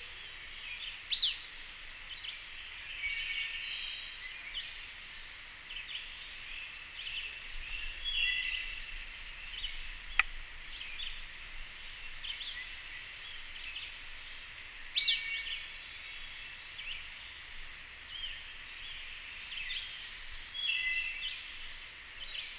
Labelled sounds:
Acadian Flycatcher (Empidonax virescens)
- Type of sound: call